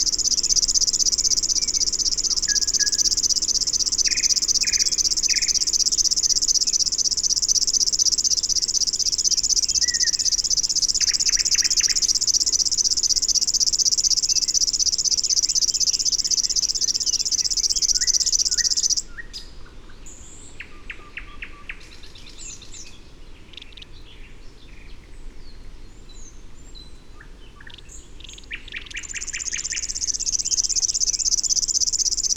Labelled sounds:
River Warbler (Locustella fluviatilis)
- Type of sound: song